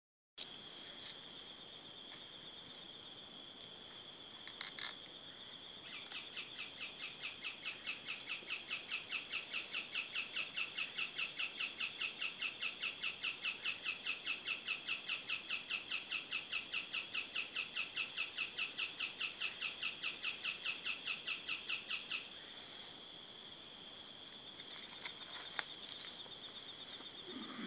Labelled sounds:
Magdalena Tapaculo (Scytalopus rodriguezi)
- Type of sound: song
- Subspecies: yariguiorum
- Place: RNA Reinita Cielo Azul, San Vicente de Chucuri, Santander, Colombia
- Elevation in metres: 1655
- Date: 2014-09-11 09:00